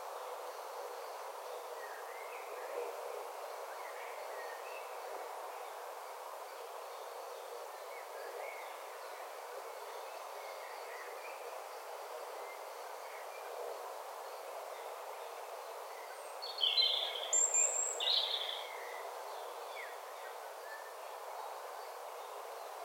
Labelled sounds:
European Robin (Erithacus rubecula)
- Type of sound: song